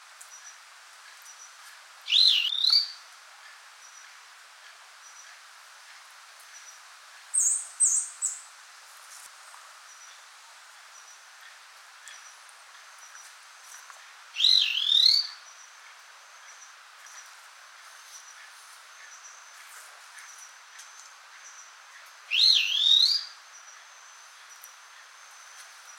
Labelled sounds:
Spot-breasted Wren (Pheugopedius maculipectus)
- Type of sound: song
- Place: The Lodge at Pico Bonito, Honduras
- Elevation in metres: 360
- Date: 2016-12-13 7:17